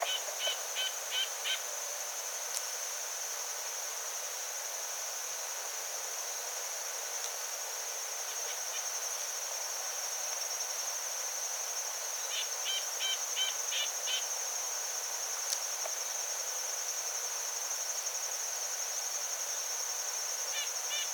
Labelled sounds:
Red-breasted Nuthatch (Sitta canadensis)
- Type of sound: call, song
- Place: Sandy Hook, Monmouth Co., NJ, United States
- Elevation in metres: 0
- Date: 2020-09-25 08:00